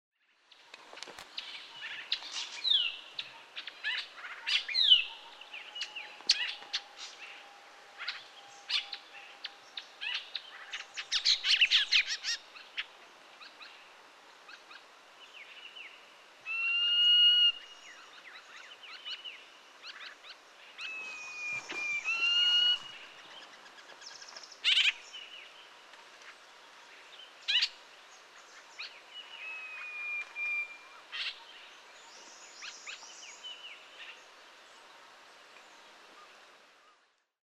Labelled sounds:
Ashy Drongo (Dicrurus leucophaeus)
- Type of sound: call
- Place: Eagle Nest, Lama camp area, Arrunachal Pradesh, India
- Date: 2018-03-30 09:00